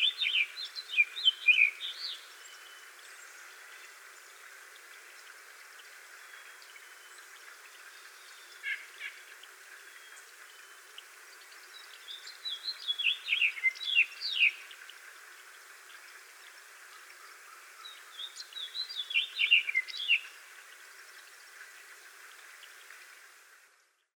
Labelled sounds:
House Finch (Haemorhous mexicanus)
- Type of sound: song